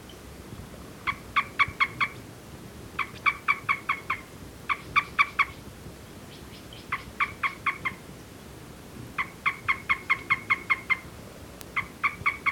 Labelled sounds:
Blackish Tapaculo (Scytalopus latrans)
- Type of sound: song